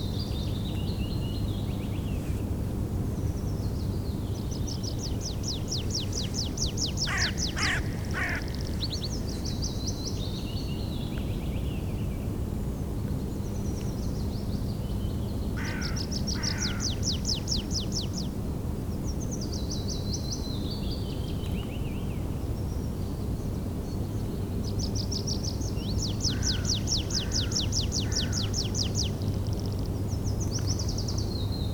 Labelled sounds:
Tree Pipit (Anthus trivialis)
- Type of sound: song